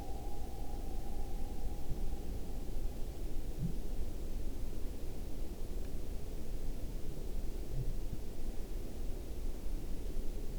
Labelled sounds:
Tawny Owl (Strix aluco)
- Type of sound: song